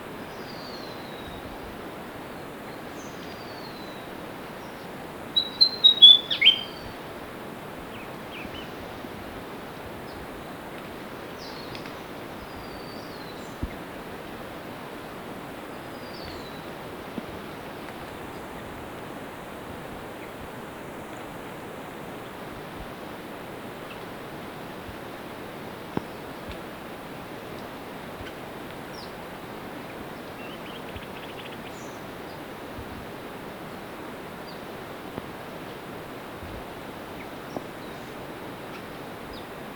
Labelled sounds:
Rufous-tailed Fantail (Rhipidura phoenicura)
- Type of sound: call, song
- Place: Gunung Gede National Park, Java, Indonesia
- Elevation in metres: 2100
- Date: 1996-04-10